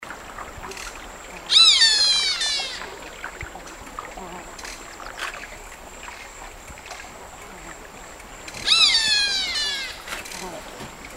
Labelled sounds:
Slender-billed Kite (Helicolestes hamatus)
- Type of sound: call
- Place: Musacarucha, Loreto, Peru
- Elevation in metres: 150
- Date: 2013-06-05 14:30